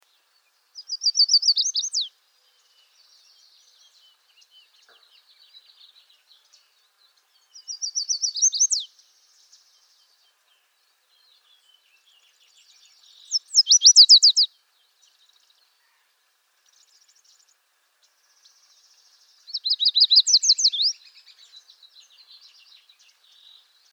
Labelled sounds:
American Yellow Warbler (Setophaga aestiva)
- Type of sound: song
- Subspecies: sonorana
- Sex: male
- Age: adult
- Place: San Bernardino National Wildlife Refuge, Cochise County, Arizona, United States
- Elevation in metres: 1100
- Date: 2020-04-10 08:36
- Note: took off after only four songs, singing from a semi-exposed perch in a leafless 6 m mesquite